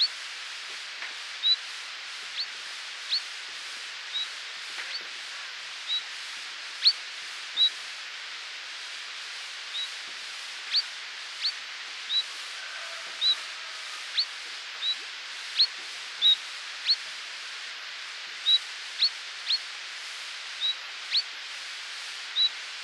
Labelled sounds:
Crimson-fronted Cardinal (Paroaria baeri)
- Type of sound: dawn song